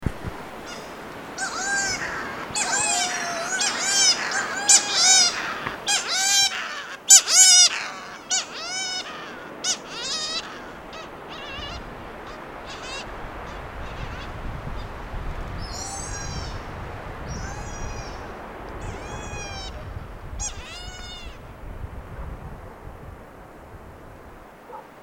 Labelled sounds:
Pink-footed Shearwater (Ardenna creatopus)
- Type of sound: call
- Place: Juan Fernández, Valparaiso, Región de Valparaíso, Chile
- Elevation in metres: 460
- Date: 2016-11-20 21:30